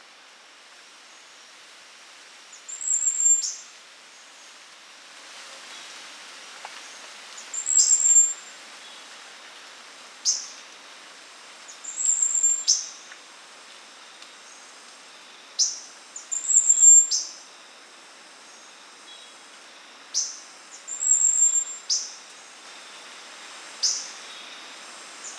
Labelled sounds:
Sulawesi Bush Warbler (Locustella castanea)